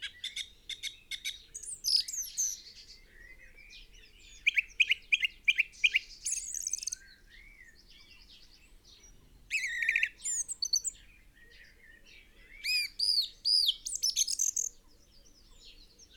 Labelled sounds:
Song Thrush (Turdus philomelos)
- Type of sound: song